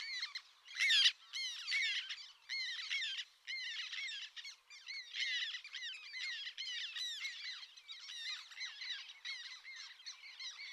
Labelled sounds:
Black Tern (Chlidonias niger)